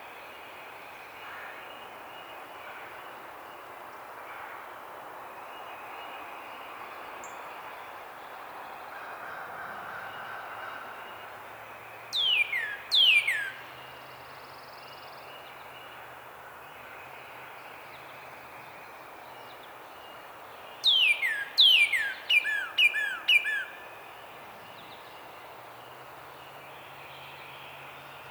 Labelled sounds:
Northern Cardinal (Cardinalis cardinalis)
- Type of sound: song
- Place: Lake Arrowhead, Page County, Virginia, United States
- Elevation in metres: 340
- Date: 2024-04-10 07:31